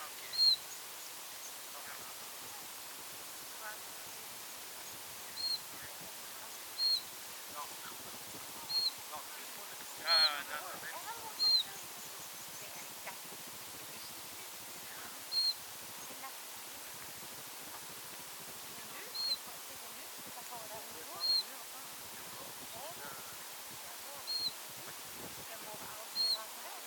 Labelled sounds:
Common Chiffchaff (Phylloscopus collybita)
- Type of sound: call
- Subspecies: tristis
- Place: Arrondissement Antwerpen (near Kalmthout), Antwerp, Flanders, Belgium
- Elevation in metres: 20
- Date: 2022-11-14 10:00